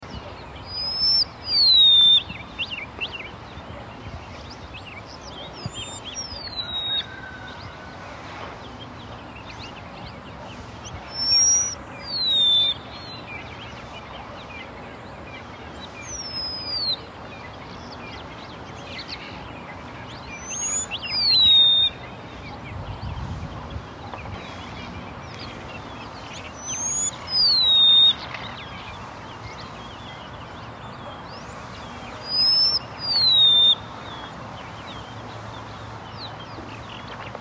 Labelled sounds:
Short-clawed Lark (Certhilauda chuana)
- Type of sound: call
- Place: Pietersburg (Polokwane) Game Preserve, Limpopo, South Africa
- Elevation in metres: 1315
- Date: 2003-10-12